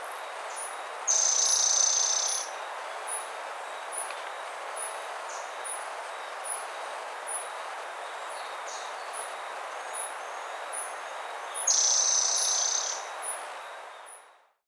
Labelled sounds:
White-sided Flowerpiercer (Diglossa albilatera)
- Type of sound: song
- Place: Ibague, Tolima, Corregimiento de Juntas, Reserva Forestal El Palmar, Colombia
- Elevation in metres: 2600
- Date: 2020-08-18 09:30